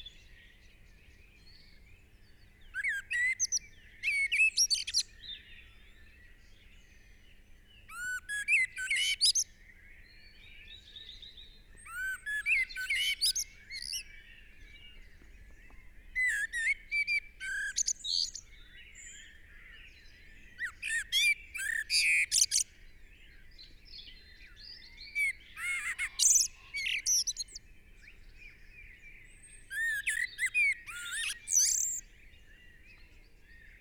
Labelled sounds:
Common Blackbird (Turdus merula)
- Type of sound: song